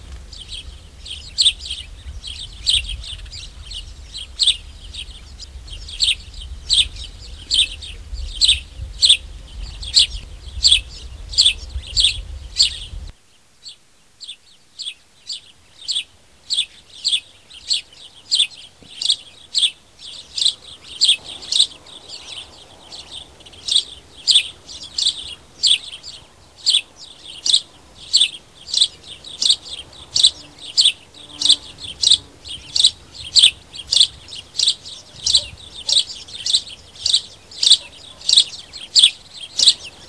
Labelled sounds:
Italian Sparrow (Passer italiae)
- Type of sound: song
- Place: Località Poderone, Magliano in Toscana, Grosseto, Italy
- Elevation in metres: 130
- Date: 2004-04-02 19:00
- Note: a male is courting a female